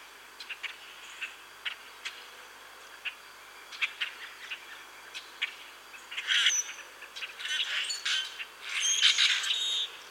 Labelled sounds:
Common Grackle (Quiscalus quiscula)